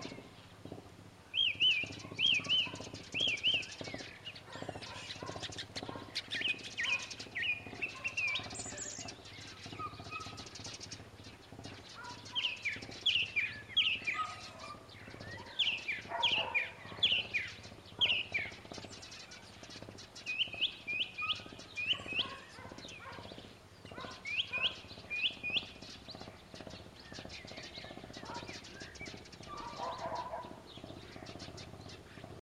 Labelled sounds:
Song Thrush (Turdus philomelos)
- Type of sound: song